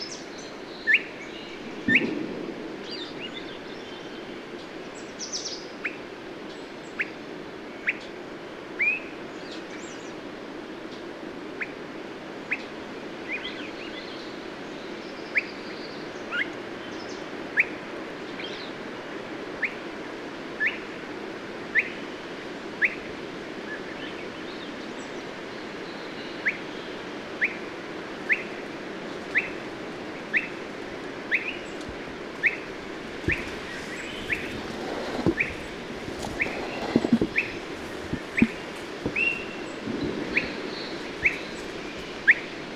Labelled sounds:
Swainson's Thrush (Catharus ustulatus)